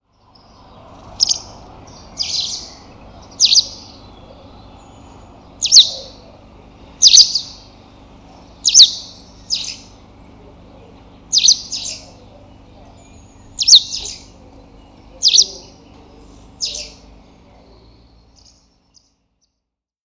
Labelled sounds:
White Wagtail (Motacilla alba)
- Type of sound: call, song
- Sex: male
- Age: adult
- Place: Bocchigliero, Provincia di Cosenza, Calabria, Italy
- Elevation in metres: 950
- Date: 2023-05-08 15:27